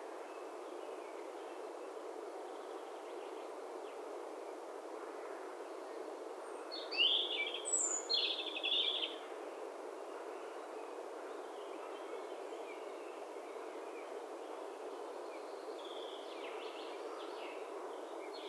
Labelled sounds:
European Robin (Erithacus rubecula)
- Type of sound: song